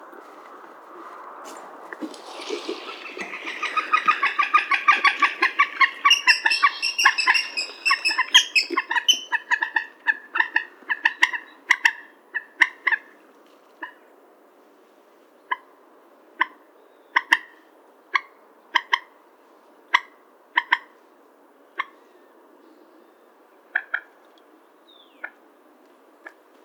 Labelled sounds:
Common Moorhen (Gallinula chloropus)
- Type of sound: alarm call
- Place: Orbetello, Provincia di Grosseto, Toscana, Italy
- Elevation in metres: 0
- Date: 2015-03-22 13:30